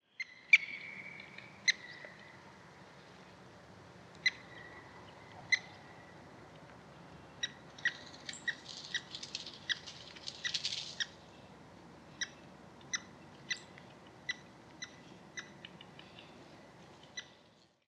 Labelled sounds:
Grey-headed Woodpecker (Picus canus)
- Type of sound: call
- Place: Kåddis, Umeå, Västerbottens län, Sweden
- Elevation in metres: 60
- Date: 2023-10-01 15:30